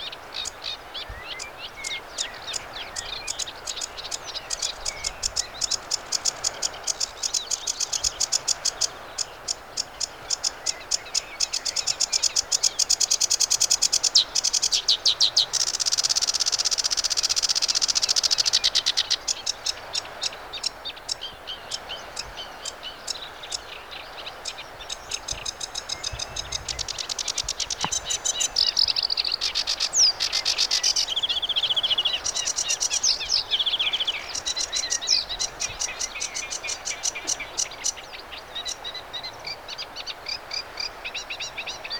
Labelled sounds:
Sedge Warbler (Acrocephalus schoenobaenus)
- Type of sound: song